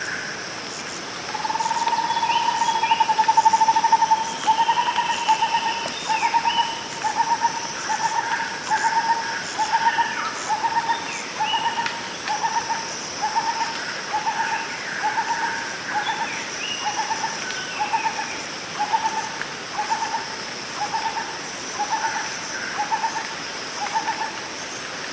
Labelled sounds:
Asian Barred Owlet (Glaucidium cuculoides)
- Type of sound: song
- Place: Ghodaghodi Lake Area, Community forest Magi, Nepal
- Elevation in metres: 200
- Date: 2015-07-20 02:30